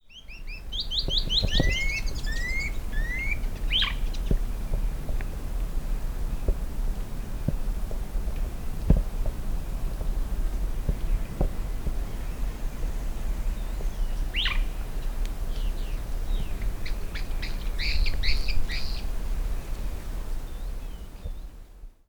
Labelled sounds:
Planalto Tyrannulet (Phyllomyias fasciatus)
- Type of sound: call, song
- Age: adult
- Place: Fazenda Água Limpa, Brasilia, Distrito Federal, Brazil
- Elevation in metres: 1100
- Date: 2020-09-07 10:30